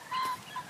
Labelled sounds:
Common Pheasant (Phasianus colchicus)
- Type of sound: call
- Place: Yorkshire Dales National Park, United Kingdom
- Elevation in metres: 460
- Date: 2014-06-11 12:00